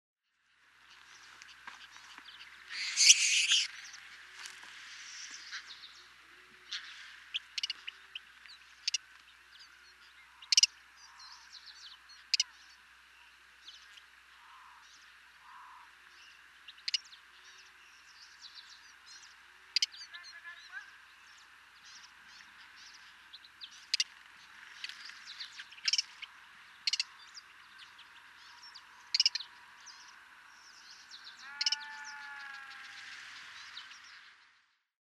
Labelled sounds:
Moorland Chat (Pinarochroa sordida)
- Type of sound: call, song
- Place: Sululta plain, Ethiopia
- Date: 2015-11-30 12:00